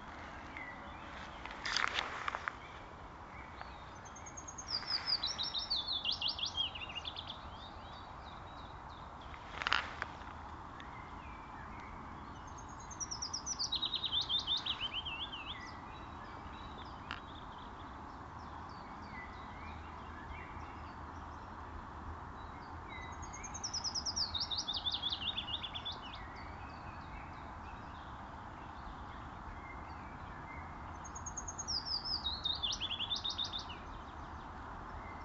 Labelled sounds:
Willow Warbler (Phylloscopus trochilus)
- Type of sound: song